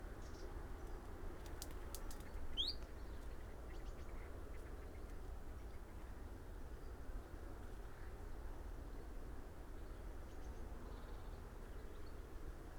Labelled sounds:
Common Chiffchaff (Phylloscopus collybita)
- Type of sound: call
- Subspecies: collybita
- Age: adult
- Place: Ryedale District, (near West Lutton), North Yorkshire, England, United Kingdom
- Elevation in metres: 100
- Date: 2020-09-30 07:19
- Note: Chiffchaff call ... dpa 4060s in parabolic to MixPre3 ... not edited ... background noise